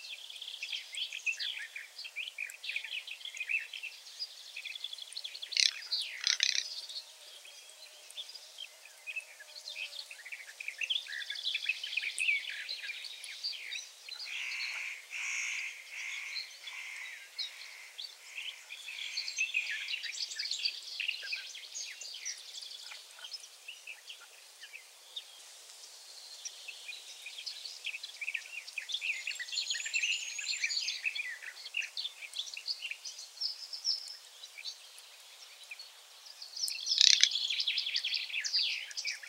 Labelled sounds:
Garganey (Spatula querquedula)
- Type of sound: call